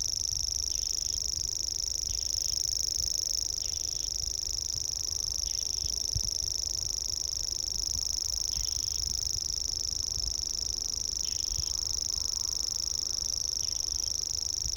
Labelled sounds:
Common Grasshopper Warbler (Locustella naevia)
- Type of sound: song